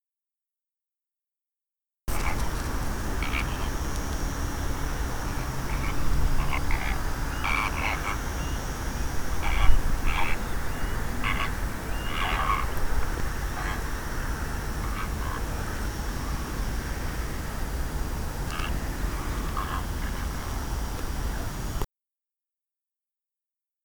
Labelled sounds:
Greater Flamingo (Phoenicopterus roseus)
- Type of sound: call
- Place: Cabanas de Tavira (near Cabanas), Tavira, Faro, Portugal
- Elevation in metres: 0
- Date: 2018-09-06 20:04